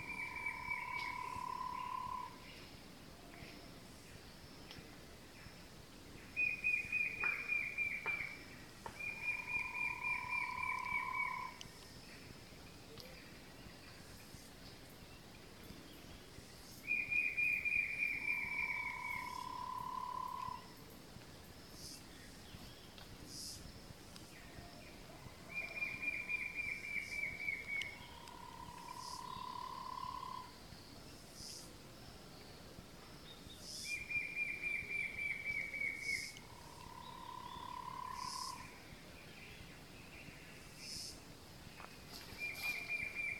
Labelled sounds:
White-breasted Tapaculo (Eleoscytalopus indigoticus)
- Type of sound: song